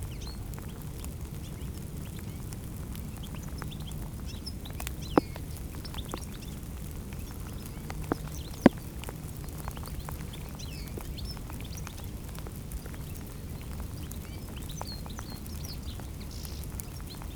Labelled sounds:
European Goldfinch (Carduelis carduelis)